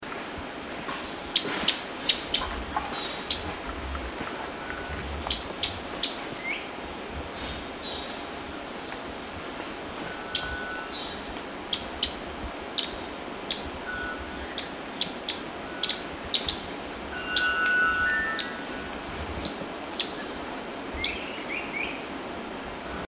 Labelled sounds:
Roraiman Warbler (Myiothlypis roraimae)
- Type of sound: call
- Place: Mucajaí, State of Roraima, Brazil
- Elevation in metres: 950
- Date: 2019-02-17 07:00